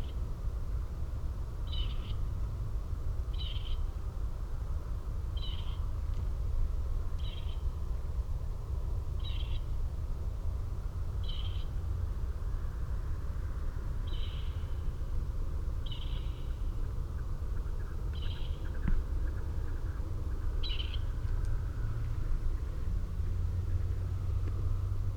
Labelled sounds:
Grey Partridge (Perdix perdix)
- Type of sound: call